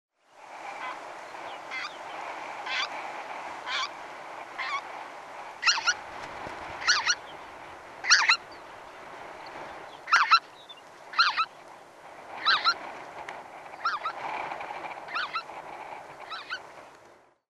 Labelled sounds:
Greater White-fronted Goose (Anser albifrons)
- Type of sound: flight call
- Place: Barrow, North Slope, Alaska, United States
- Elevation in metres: 0
- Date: 2016-06-13 07:00